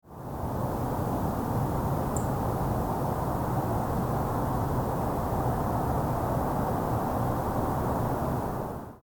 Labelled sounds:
Song Thrush (Turdus philomelos)
- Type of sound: flight call, nocturnal flight call
- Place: Helsinki, Helsinki, Uusimaa, Finland
- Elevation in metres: 40
- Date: 2019-10-09 04:05